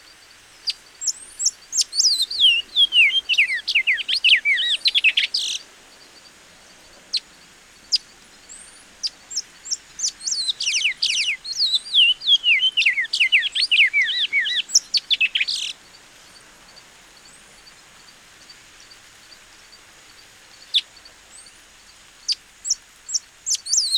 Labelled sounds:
Black-billed Seed Finch (Sporophila atrirostris)
- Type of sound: song